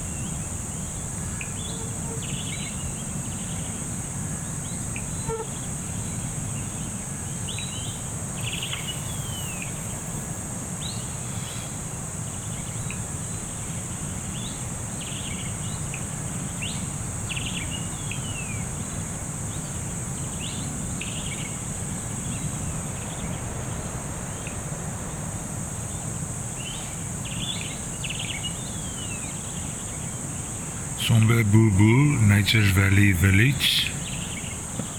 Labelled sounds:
Sombre Greenbul (Andropadus importunus)
- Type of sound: call